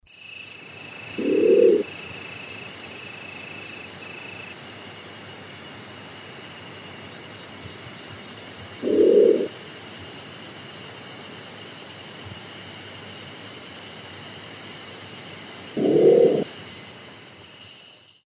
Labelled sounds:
Crested Owl (Lophostrix cristata)
- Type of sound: song
- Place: Esperanza Verde, Nicaragua
- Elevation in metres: 1200
- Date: 2004-10-15 20:00